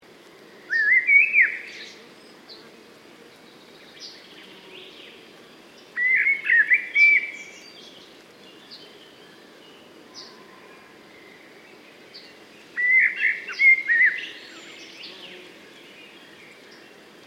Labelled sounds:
Common Blackbird (Turdus merula)
- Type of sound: song
- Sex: male
- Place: Tg. Mures, Transylvania, Romania
- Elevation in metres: 450
- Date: 2009-05-19 16:00
- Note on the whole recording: Male singing in oak-hornbeam wood (non synantropic bird)